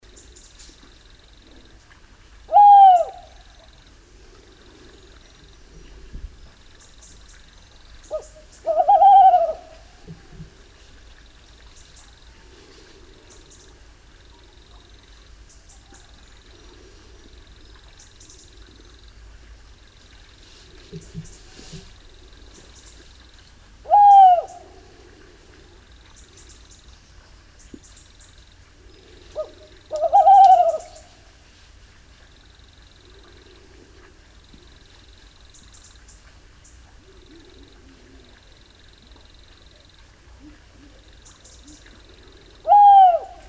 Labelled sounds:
Tawny Owl (Strix aluco)
- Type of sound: song
- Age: adult
- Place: Ervedal, Avis, Portalegre, Portugal
- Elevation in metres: 200
- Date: 2020-09-30 06:00
- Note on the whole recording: Singing right from the trees South of the house, from the other side of the road. Editing: Some amplification. Equipment: Olympus LS-12 digital recorder with Wildtronics Mono amplified parabolic microphone